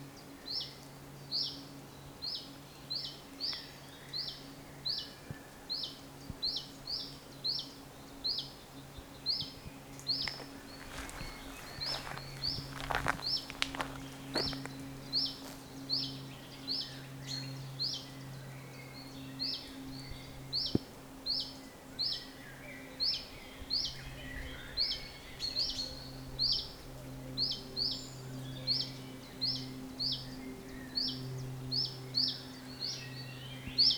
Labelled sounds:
Common Chiffchaff (Phylloscopus collybita)